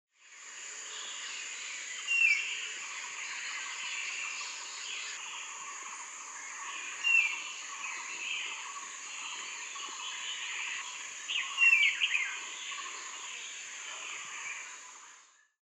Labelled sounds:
Silver-breasted Broadbill (Serilophus lunatus)
- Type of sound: call
- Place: Manas National Park, Assam, India
- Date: 2018-04-08 18:00
- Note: Intervalls shortened